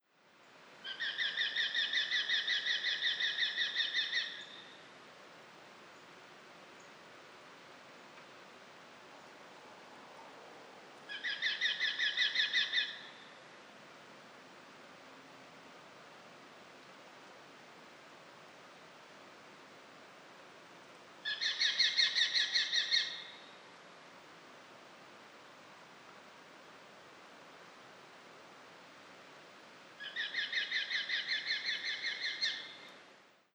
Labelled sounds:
Eurasian Hobby (Falco subbuteo)
- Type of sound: call
- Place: Sönnerstgrundet, Umeå, Västerbottens län, Sweden
- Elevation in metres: 0
- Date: 2021-08-29 10:00